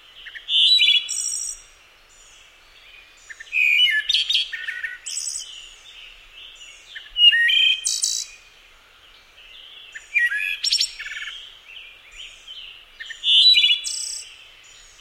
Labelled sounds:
Wood Thrush (Hylocichla mustelina)
- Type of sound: song